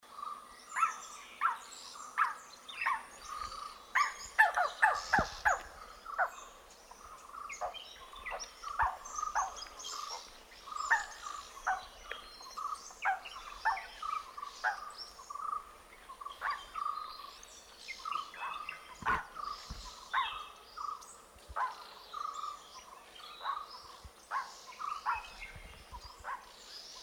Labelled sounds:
Blue-bearded Bee-eater (Nyctyornis athertoni)
- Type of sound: call, flight call
- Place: Gudi, Salcet, India
- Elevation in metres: 10
- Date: 2015-12-13 09:00